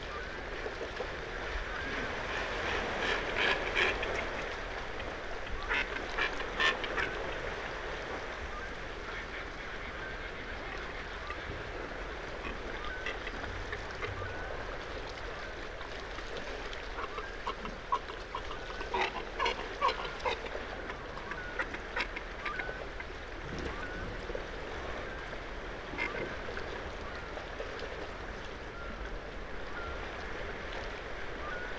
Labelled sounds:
European Shag (Gulosus aristotelis)
- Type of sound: call
- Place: Derrynafinnia, County Cork, Ireland
- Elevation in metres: 10
- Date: 2021-05-02 20:00